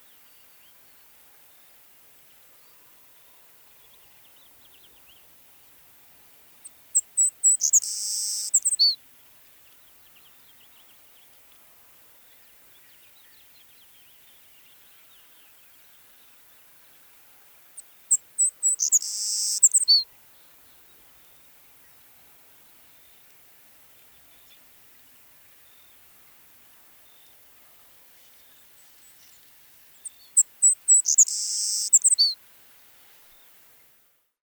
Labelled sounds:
Savannah Sparrow (Passerculus sandwichensis)
- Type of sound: song